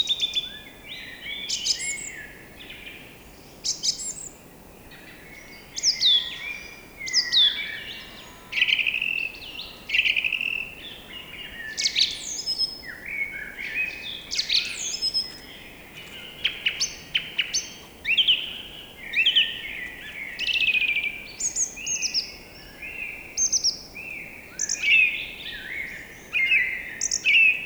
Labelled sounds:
Song Thrush (Turdus philomelos)
- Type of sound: song